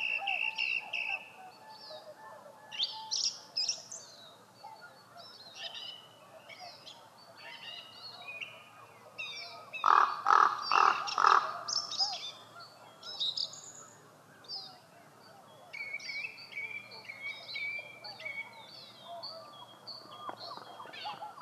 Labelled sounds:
Northern Raven (Corvus corax)
- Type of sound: call